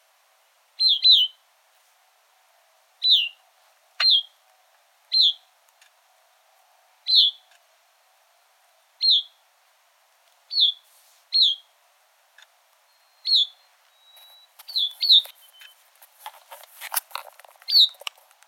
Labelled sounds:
Bicknell's Thrush (Catharus bicknelli)
- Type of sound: call
- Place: Chatham, Carroll County, New Hampshire, United States
- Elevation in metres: 950
- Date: 2019-06-15 11:00